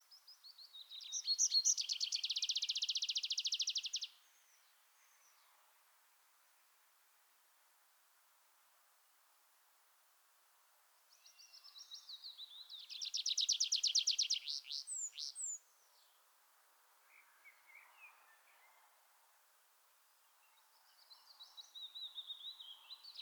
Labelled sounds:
Tree Pipit (Anthus trivialis)
- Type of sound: song
- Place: Les Rousses, Jura, Franche-Comté, France
- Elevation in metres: 1000
- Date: 2015-05-08 10:00